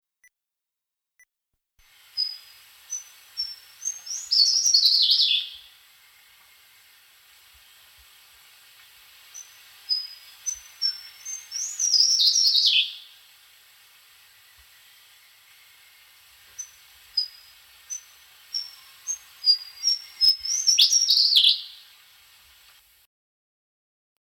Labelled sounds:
Slaty-bellied Tesia (Tesia olivea)
- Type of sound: song
- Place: Tam Dao, Vietnam